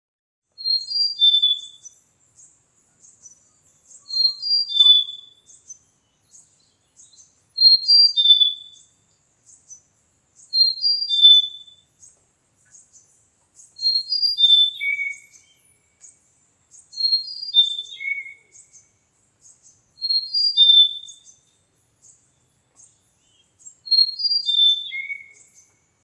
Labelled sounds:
Slaty-backed Nightingale-Thrush (Catharus fuscater)
- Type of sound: song
- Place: Mindo, Pichincha, Ecuador
- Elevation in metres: 2050
- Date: 2020-03-17 08:30